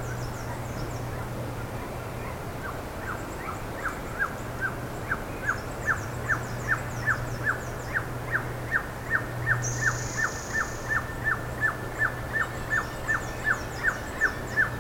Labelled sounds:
Andean Guan (Penelope montagnii)
- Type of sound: call